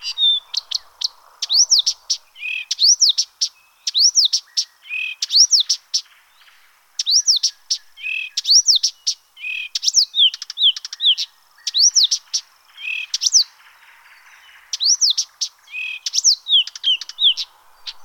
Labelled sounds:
Blyth's Reed Warbler (Acrocephalus dumetorum)